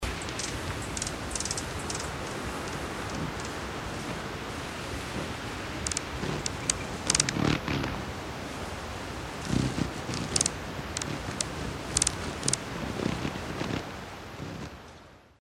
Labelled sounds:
Rufous-capped Thornbill (Chalcostigma ruficeps)
- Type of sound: call, call at feeder
- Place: Zamora-Chinchipe: Reserva Tapichalaca, Ecuador
- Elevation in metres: 2450
- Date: 2003-02-06 13:00